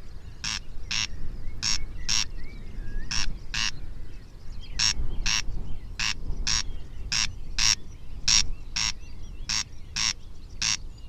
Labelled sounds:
Corn Crake (Crex crex)
- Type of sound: song